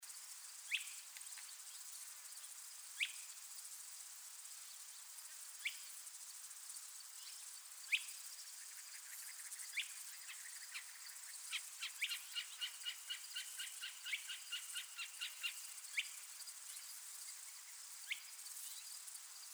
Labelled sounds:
Brown-crested Flycatcher (Myiarchus tyrannulus)
- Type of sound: call
- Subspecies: magister
- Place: Alamo Canyon, Organ Pipe Cactus N.M., Arizona, United States
- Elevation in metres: 700
- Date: 2012-08-20 09:57
- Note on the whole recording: calls from family group, slow whip calls (presumably from adults), some juvenile type calls; 2nd recording of this family group